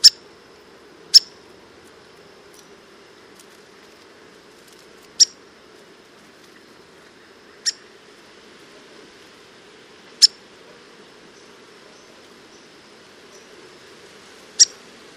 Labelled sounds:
Grey Fantail (Rhipidura albiscapa)
- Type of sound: call